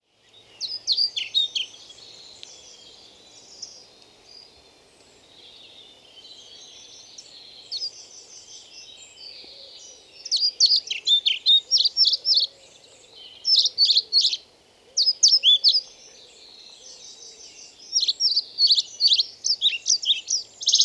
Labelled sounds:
European Pied Flycatcher (Ficedula hypoleuca)
- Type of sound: song, subsong
- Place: Causses du Quercy Natural Regional Park (near Caniac-du-Causse), Lot, Occitanie, France
- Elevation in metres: 400
- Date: 2021-04-18 10:00
- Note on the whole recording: Same bird as XC640630. High-pass filtered (750Hz, 6dB). fr2-le + pro mini parabolic